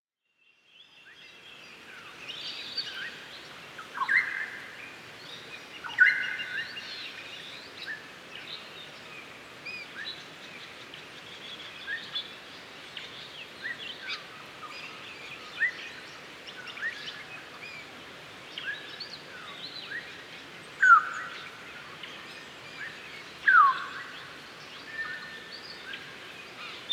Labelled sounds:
Silver-crowned Friarbird (Philemon argenticeps)
- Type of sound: call
- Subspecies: kempi
- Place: Mango Lagoon, Oyala-Thumotang NP, Queensland, Australia
- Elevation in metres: 80
- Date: 2018-08-30 09:00